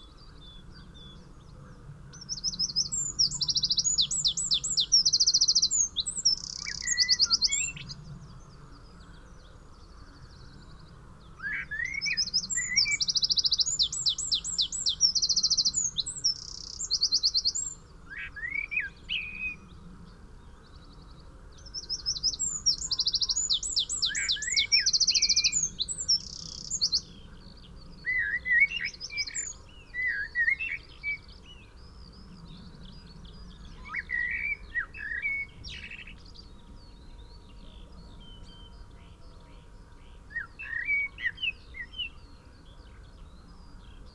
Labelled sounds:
Common Blackbird (Turdus merula)
- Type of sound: song